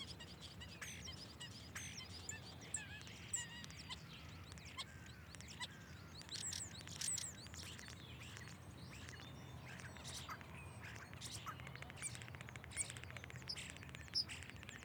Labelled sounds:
Common Starling (Sturnus vulgaris)
- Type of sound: song